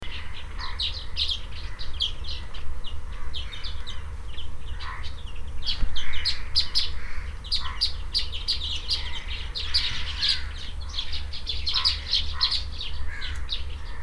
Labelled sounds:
Baya Weaver (Ploceus philippinus)
- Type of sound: call
- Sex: female, male
- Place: Dhado-Carambolim, North Goa, Goa, India
- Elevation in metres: 0
- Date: 2014-12-01 13:30